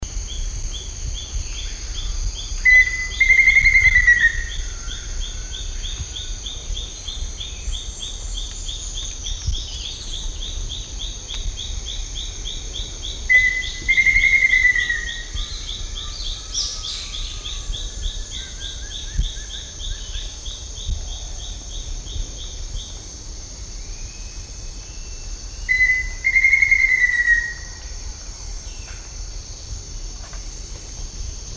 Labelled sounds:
Black-faced Antthrush (Formicarius analis)
- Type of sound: song
- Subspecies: zamorae
- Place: Orellana: 'Maxus' road km 37 (27 km SSE Pompeya), Ecuador
- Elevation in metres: 250
- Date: 1994-07-28